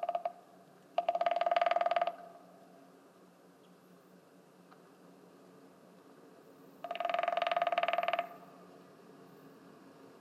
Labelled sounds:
Arizona Woodpecker (Leuconotopicus arizonae)
- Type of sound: drumming